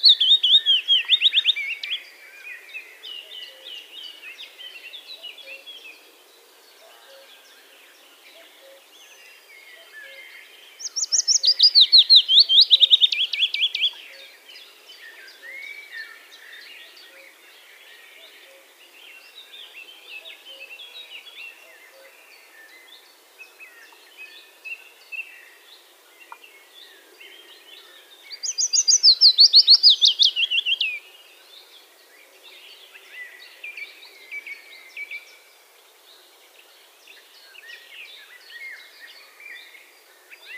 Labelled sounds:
Willow Warbler (Phylloscopus trochilus)
- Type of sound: song